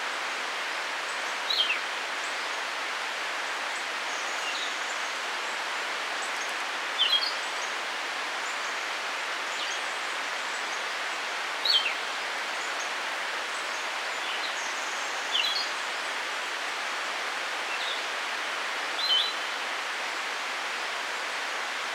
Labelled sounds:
Andean Solitaire (Myadestes ralloides)
- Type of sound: song